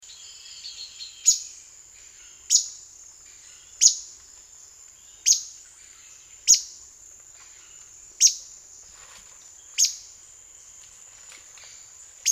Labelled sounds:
Short-billed Leaftosser (Sclerurus rufigularis)
- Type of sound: call
- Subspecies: brunnescens
- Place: Yasuní Research Station, Parque Nacional Yasuní, Orellana, Ecuador
- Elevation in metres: 250
- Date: 2010-08-22 12:00